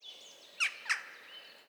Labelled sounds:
Western Jackdaw (Coloeus monedula)
- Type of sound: call
- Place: Gießen (near Hungen), Gießen, Hessen, Germany
- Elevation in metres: 240
- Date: 2021-04-01 11:00
- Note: 5 birds